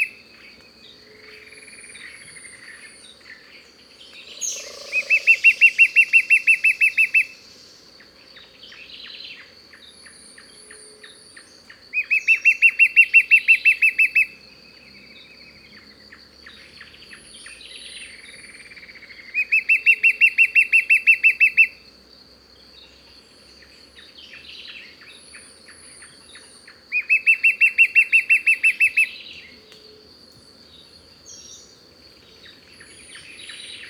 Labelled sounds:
East Amazonian Fire-eye (Pyriglena leuconota)
- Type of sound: song